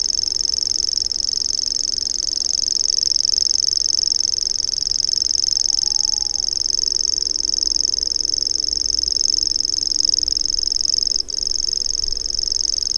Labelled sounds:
Common Grasshopper Warbler (Locustella naevia)
- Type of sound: song